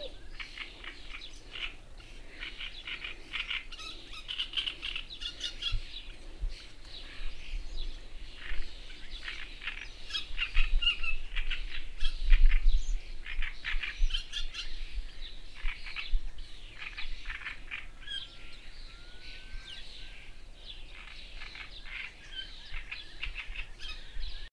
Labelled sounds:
Great Reed Warbler (Acrocephalus arundinaceus)
- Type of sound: song